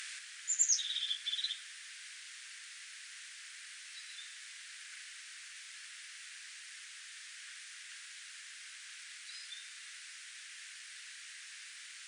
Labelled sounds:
European Crested Tit (Lophophanes cristatus)
- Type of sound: song
- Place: Siebentischwald, Augsburg, Bavarian Swabia, Bavaria(katta 1), Germany
- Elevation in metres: 500
- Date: 2016-02-09 14:00